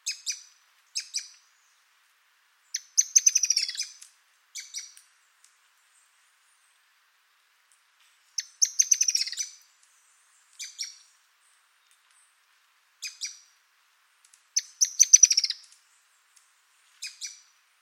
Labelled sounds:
Streak-capped Spinetail (Cranioleuca hellmayri)
- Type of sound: call